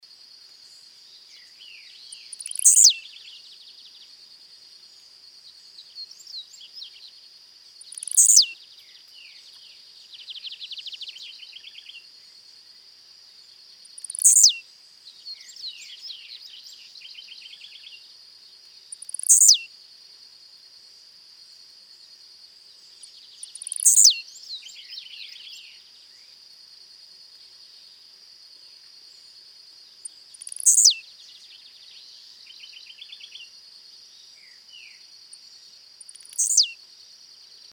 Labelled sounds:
Blue-black Grassquit (Volatinia jacarina)
- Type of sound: song
- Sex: male
- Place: Cunha. Sítio Paraitinga, Brazil
- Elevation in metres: 850
- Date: 1999-12-16 08:16
- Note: Farmland, with river and marsh